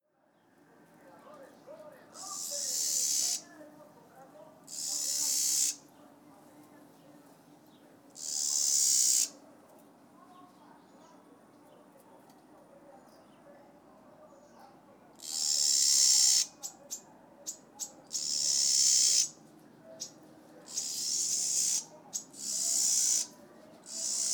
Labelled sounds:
Bewick's Wren (Thryomanes bewickii)
- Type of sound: alarm call, call
- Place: Santa María Ahuacatitlán, Cuernavaca, Morelos, Mexico
- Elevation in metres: 2000
- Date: 2016-03-29 14:04
- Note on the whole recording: Bird calling from a Wigandia sp. shrub, placed at 1-2 m to the recorder. 1.5 m above the ground. The alarm call was due to the presence of recordist in the garden. First only an individual was approached to the recordist, the one who gave the alarm. Then, a second wren approached giving the short and soft calls. The recording was not modified, except by fade-in and fade-out effect. I preffered leave the background noise to contextualize the sorroundings